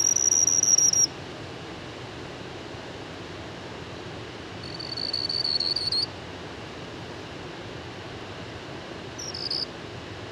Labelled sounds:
Plumbeous Water Redstart (Phoenicurus fuliginosus)
- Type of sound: song